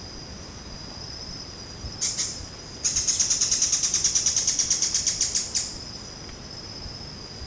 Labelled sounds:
Buff-browed Foliage-gleaner (Syndactyla rufosuperciliata)
- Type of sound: song
- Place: PP Urugua-i, Misiones, Argentina
- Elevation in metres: 320
- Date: 2019-04-04 09:30